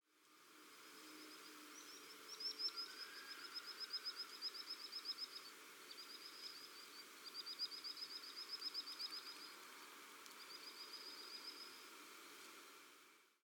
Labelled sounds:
Common Sandpiper (Actitis hypoleucos)
- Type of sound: nocturnal flight call
- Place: Coulaines, Sarthe, Pays de la Loire, France
- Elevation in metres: 50
- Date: 2022-07-22 05:30